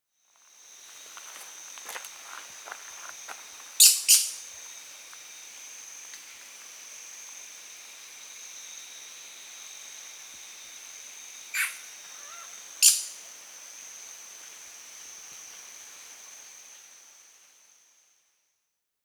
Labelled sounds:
Black-bellied Cuckoo (Piaya melanogaster)
- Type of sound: call
- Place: Roura, Montagne des Chevaux, French Guiana
- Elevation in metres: 110
- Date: 2020-03-21 11:00